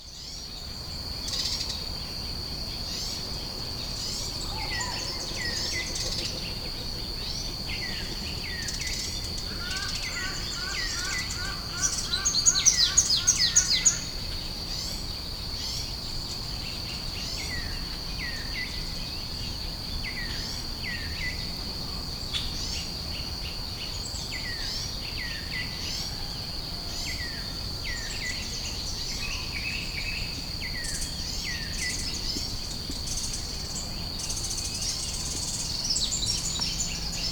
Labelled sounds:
Olive-bellied Sunbird (Cinnyris chloropygius)
- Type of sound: call, song
- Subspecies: orphogaster
- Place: Botanical Gardens Entebbe, Wakisso District, Uganda
- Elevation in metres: 1100
- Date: 2013-06-09 07:30